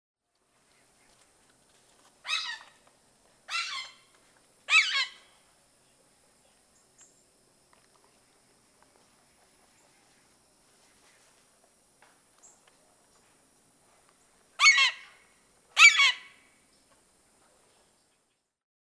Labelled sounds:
Red-shouldered Hawk (Buteo lineatus)
- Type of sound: call
- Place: Orlando Wetlands, Christmas, Orange County, Florida, United States
- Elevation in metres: 0
- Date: 2019-01-06 10:34